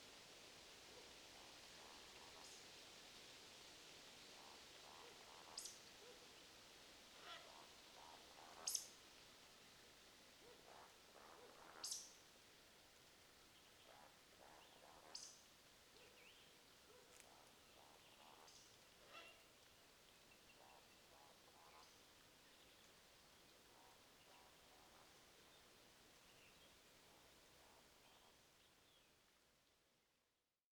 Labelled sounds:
Ural Owl (Strix uralensis)